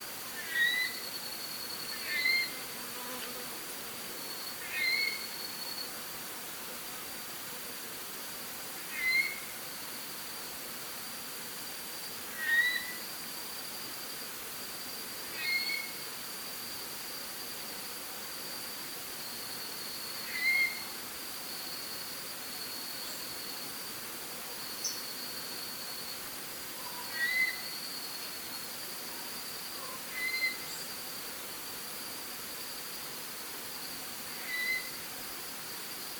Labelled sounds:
Helmeted Manakin (Antilophia galeata)
- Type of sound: call, song
- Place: Pedra do Indaiá, Minas Gerais, Brazil
- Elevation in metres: 850
- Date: 2013-04-29 15:33